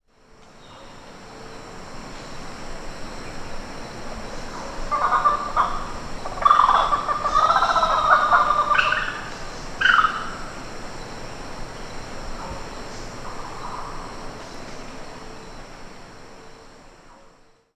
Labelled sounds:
Orange-footed Scrubfowl (Megapodius reinwardt)
- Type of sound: song
- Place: Speewah, Mareeba Shire, Queensland, Australia
- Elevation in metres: 460
- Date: 2012-09-16 08:00